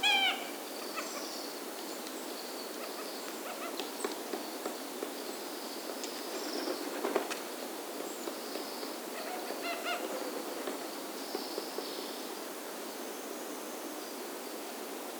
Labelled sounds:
Magellanic Woodpecker (Campephilus magellanicus)